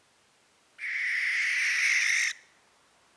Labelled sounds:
Western Barn Owl (Tyto alba)
- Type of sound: flight call
- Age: adult
- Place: Arrondissement de Condom (near Arblade-le-Haut), Gers, Occitanie, France
- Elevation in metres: 140
- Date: 2022-12-24 18:30
- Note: Flight call at sunset when Barn Owl is just leaving its nest located in the church